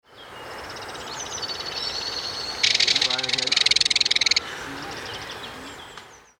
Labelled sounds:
Belted Kingfisher (Megaceryle alcyon)
- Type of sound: flight call
- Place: Roach Bridge (near Samlesbury), Lancashire, England, United Kingdom
- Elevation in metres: 30
- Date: 2022-03-23 09:45